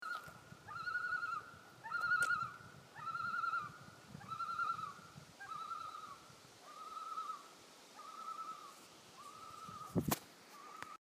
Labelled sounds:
Common Loon (Gavia immer)
- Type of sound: call, flight call
- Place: Arrow Lake, Unorganized, Kenora District, Ontario, Canada
- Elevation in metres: 340
- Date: 2015-08-18 20:30
- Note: Flying directly over our campsite, probably less than 100ft high